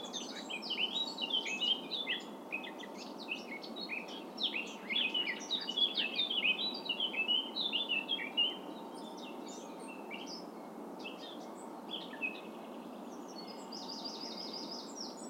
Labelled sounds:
Eurasian Blackcap (Sylvia atricapilla)
- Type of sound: song